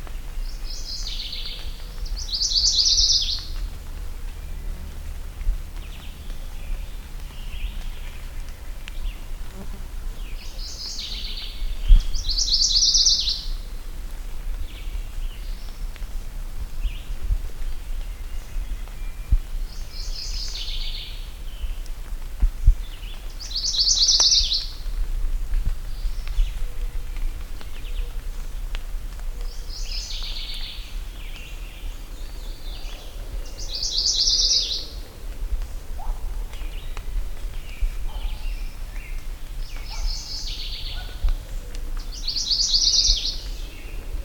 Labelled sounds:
Chestnut-sided Warbler (Setophaga pensylvanica)
- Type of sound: song